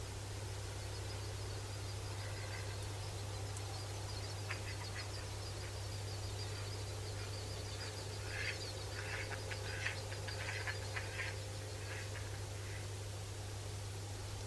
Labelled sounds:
Mallard (Anas platyrhynchos)
- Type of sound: nocturnal flight call
- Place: Pléhédel, Côtes-d'Armor, Bretagne, France
- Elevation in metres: 90
- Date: 2020-12-07 01:30